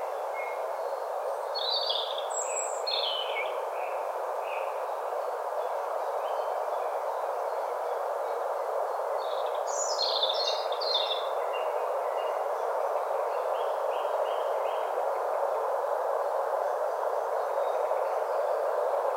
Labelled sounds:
European Robin (Erithacus rubecula)
- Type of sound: song